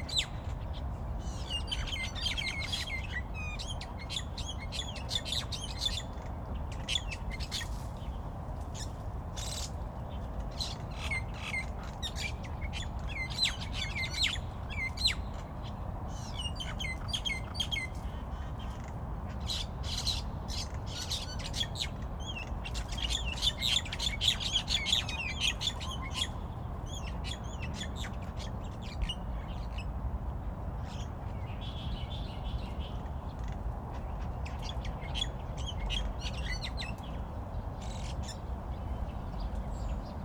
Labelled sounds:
Vinous-breasted Starling (Acridotheres burmannicus)